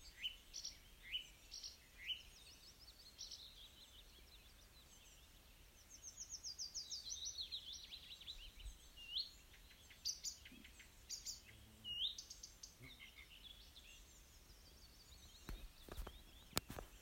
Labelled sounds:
Blyth's Reed Warbler (Acrocephalus dumetorum)
- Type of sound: song